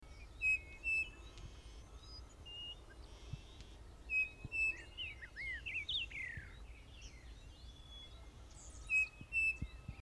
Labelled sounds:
Striped Cuckoo (Tapera naevia)
- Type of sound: song
- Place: Hacienda Limón, west of Balsas, Cajamarca, Peru
- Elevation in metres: 1600
- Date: 2006-12-09